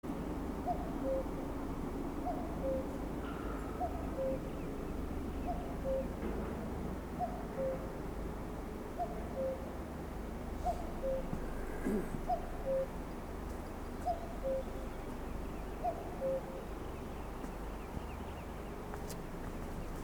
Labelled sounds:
Common Cuckoo (Cuculus canorus)
- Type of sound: song
- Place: Purovsky District, Yamalo-Nenets Autonomous Okrug, Russian Federation
- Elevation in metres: 60
- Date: 2018-06-05 17:00